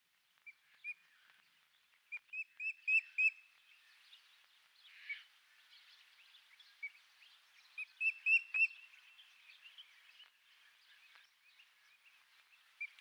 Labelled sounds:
Senegal Thick-knee (Burhinus senegalensis)
- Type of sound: alarm call